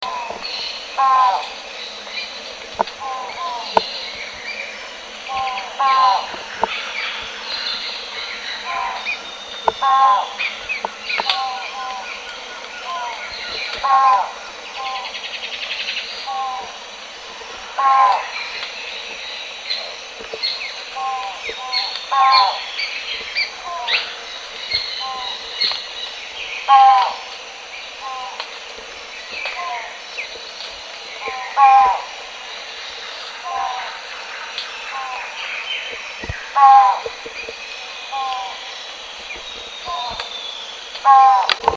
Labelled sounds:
Broad-billed Motmot (Electron platyrhynchum)
- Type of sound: song
- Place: Purus River, Boca do Acre, State of Amazonas, Brazil
- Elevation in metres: 150
- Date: 2017-06-23 06:30
- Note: FCF02151 - Fonoteca Casa da Floresta